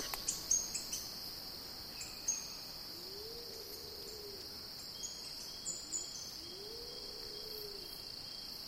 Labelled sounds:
Moluccan Myzomela (Myzomela simplex)
- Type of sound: song?
- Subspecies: mortyana
- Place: Jalan Logging Besar, East Morotai, Morotai Island, North Maluku, Indonesia
- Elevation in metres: 820
- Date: 2014-07-08 07:04
- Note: At the edge of logged/primary forest